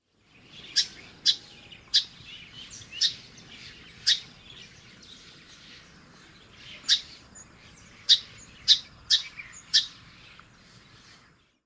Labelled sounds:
Vanikoro Flycatcher (Myiagra vanikorensis)
- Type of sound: call
- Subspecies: rufiventris
- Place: Sabeto Road, Western Division, Fiji
- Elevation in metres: 30
- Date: 2017-04-27 07:00